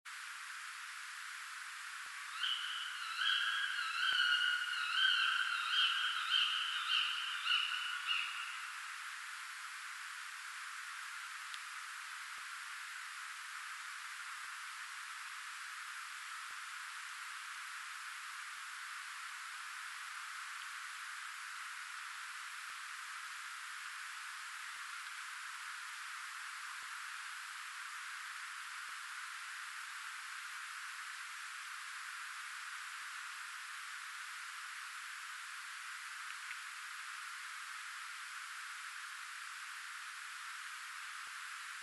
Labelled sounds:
Tawny Owl (Strix aluco)
- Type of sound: call
- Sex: female
- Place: Siebentischwald, Augsburg, Bavarian Swabia, Bavaria, Germany
- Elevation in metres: 500
- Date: 2014-09-04 05:00
- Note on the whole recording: in mixed forest - sound was trapped --- the owl is to hear at: 0:00, 2:39-2,58, 4:06-7,32 and at 8:08